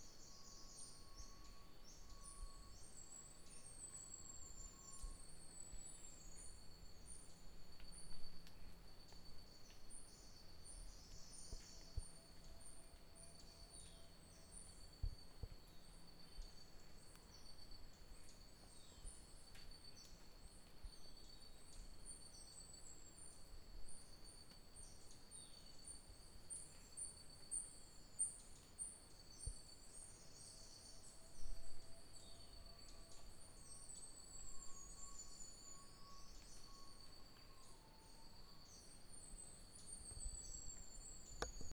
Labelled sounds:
Black Tinamou (Tinamus osgoodi)
- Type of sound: song